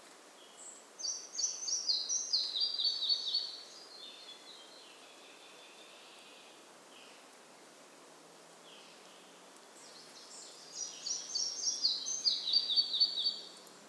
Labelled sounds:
Red-breasted Flycatcher (Ficedula parva)
- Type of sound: song